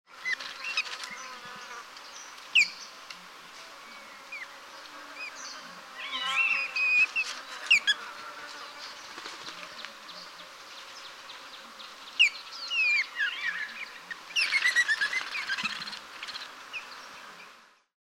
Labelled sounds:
Bar-winged Weaver (Ploceus angolensis)
- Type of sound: call
- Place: Mutinondo Wilderness area, Northern Province, Zambia
- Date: 2016-09-13 08:00
- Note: First perched, then flying off